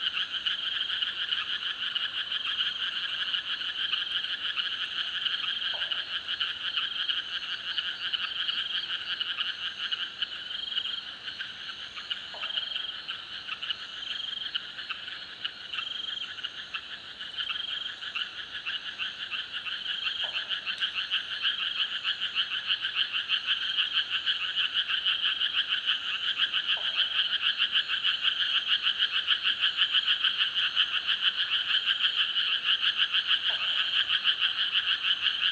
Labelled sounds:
Broad-palmed Frog (Litoria latopalmata)
- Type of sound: advertisement call